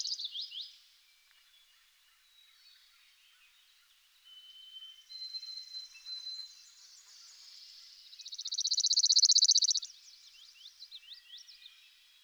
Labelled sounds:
Palm Warbler (Setophaga palmarum)
- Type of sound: song